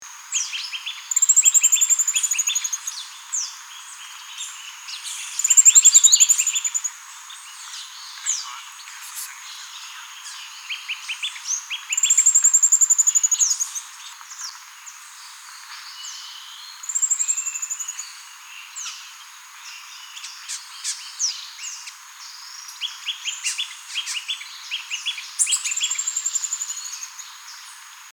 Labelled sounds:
Olivaceous Piculet (Picumnus olivaceus)
- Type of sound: song
- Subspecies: harterti
- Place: Rio Silanche, Pedro Vicente Maldonado, Pichincha, Ecuador
- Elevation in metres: 400
- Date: 2008-01-14 10:00